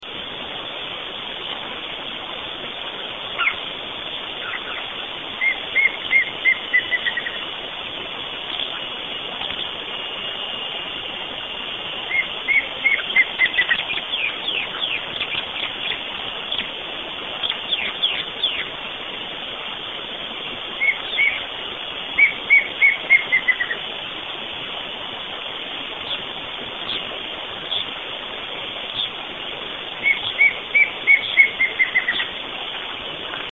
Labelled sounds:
Plain Antvireo (Dysithamnus mentalis)
- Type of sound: song
- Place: Bugerkopf, Parque Nacional da Serra do Itajaí, Blumenau, Santa Catarina, Brazil
- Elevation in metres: 400
- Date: 2006-06-24